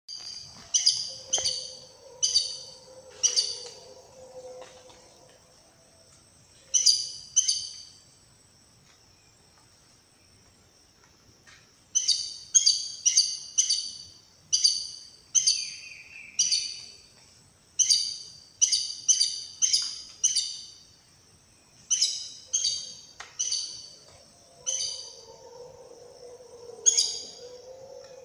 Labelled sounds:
Collared Aracari (Pteroglossus torquatus)
- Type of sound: song
- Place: Pipeline Road, Soberania National Park, Panama
- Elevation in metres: 70
- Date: 2020-08-12 07:47